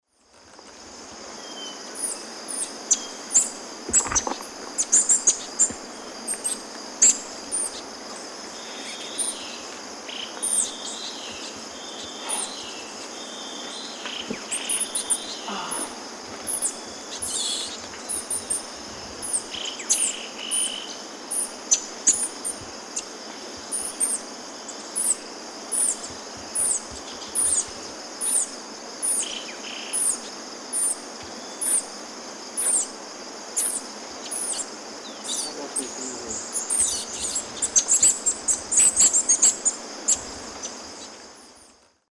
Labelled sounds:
Golden-eared Tanager (Tangara chrysotis)
- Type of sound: call
- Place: Napo: km 11.6 Narupa-Loreto road, Ecuador
- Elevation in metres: 1150
- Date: 1997-04-15
- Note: Moore et al. 2013: Bird Sounds of Ecuador DVD Foraging bird